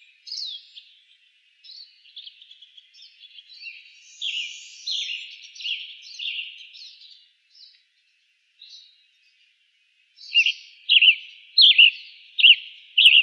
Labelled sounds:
Western Tanager (Piranga ludoviciana)
- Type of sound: song